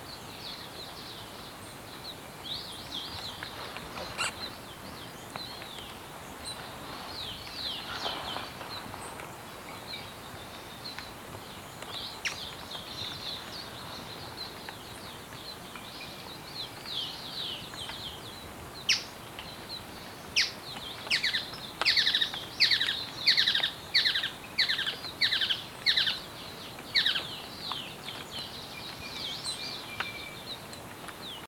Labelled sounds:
Ash-colored Tapaculo (Myornis senilis)
- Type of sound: song